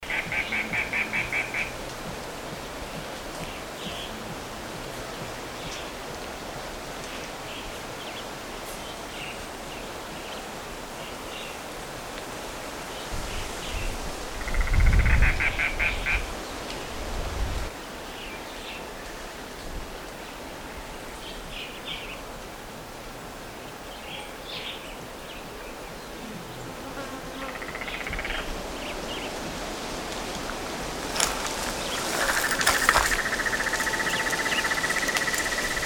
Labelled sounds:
Mangrove Cuckoo (Coccyzus minor)
- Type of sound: call
- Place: Cuba Cayo Coco, Ciego de Avila, Cuba
- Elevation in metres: 5
- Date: 2012-04-11